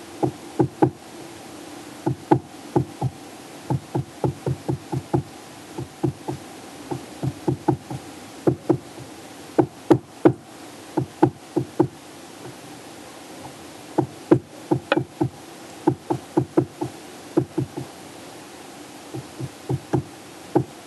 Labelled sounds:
Black Woodpecker (Dryocopus martius)
- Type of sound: drumming